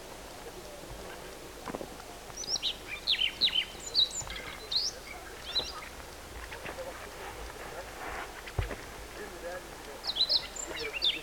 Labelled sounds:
Siberian Rubythroat (Calliope calliope)
- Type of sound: song